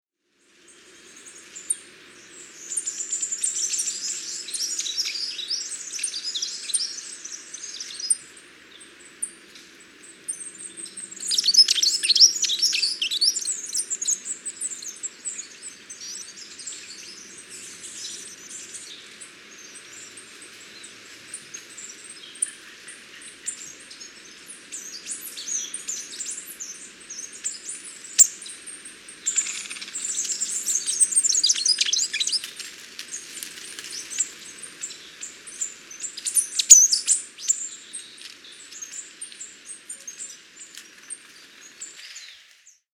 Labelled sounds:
Yellow-thighed Brushfinch (Atlapetes tibialis)
- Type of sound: call
- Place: Mirador de Quetzales, km70 Cerro de la Muerte, San José, Costa Rica
- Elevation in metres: 2750
- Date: 2010-03-18 11:15